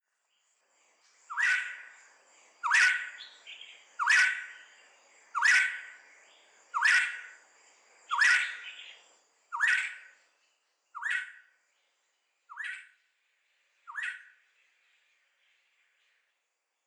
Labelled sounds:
Yellow-crowned Gonolek (Laniarius barbarus)
- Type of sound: song
- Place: Senegambia Hotel Garden, Serrekunda, Gambia
- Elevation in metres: 10
- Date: 2021-11-23 06:53